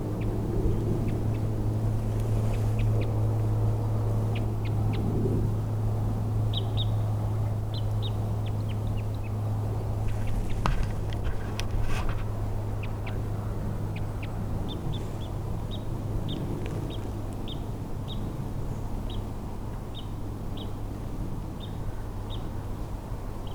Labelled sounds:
Parrot Crossbill (Loxia pytyopsittacus)